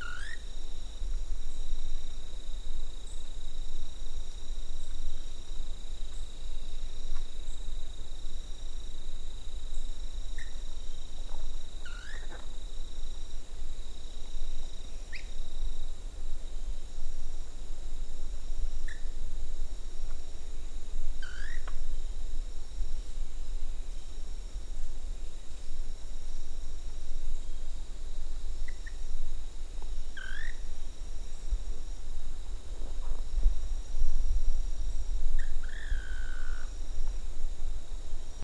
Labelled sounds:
Northern Bentbill (Oncostoma cinereigulare)
- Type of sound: song